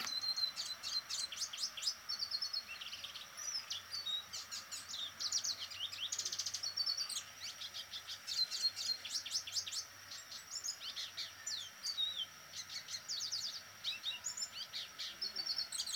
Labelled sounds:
Lesser Goldfinch (Spinus psaltria)
- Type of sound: song